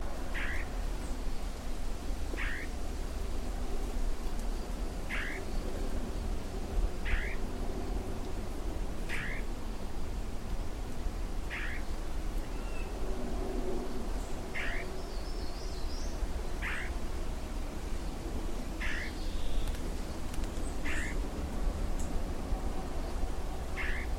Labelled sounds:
Plain Antvireo (Dysithamnus mentalis)
- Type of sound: call
- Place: Estação Ecológica Mata Preta, Abelardo Luz, Santa Catarina, Brazil
- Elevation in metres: 950
- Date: 2015-03-07 09:00